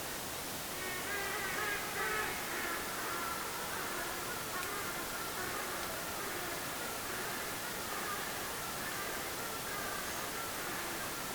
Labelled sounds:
Silvery-cheeked Hornbill (Bycanistes brevis)
- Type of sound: call
- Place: Suni camp, Chita Forest, southern Udzungwa Scarp, Tanzania
- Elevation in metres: 1502
- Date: 2019-07-13 18:45
- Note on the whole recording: Accidental switch on the mic's noise reduction button. Flock resting n tree some distance away. Volume increase